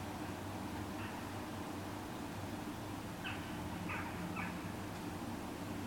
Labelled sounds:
Western Jackdaw (Coloeus monedula)
- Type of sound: flight call, nocturnal flight call
- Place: Prilly, Ouest lausannois, Vaud, Switzerland
- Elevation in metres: 460
- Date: 2019-08-16 05:05